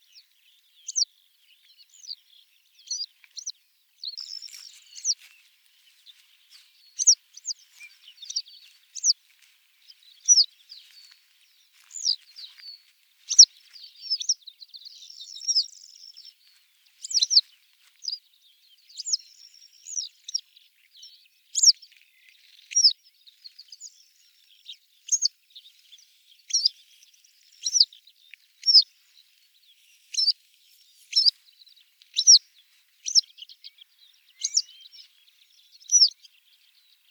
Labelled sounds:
Western Yellow Wagtail (Motacilla flava)